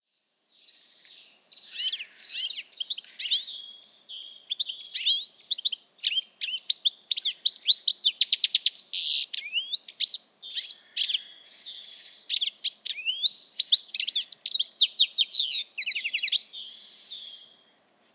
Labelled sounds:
European Goldfinch (Carduelis carduelis)
- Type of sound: song
- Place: Ekmans, Umeå, Västerbottens län, Sweden
- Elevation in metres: 10
- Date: 2022-03-09 09:00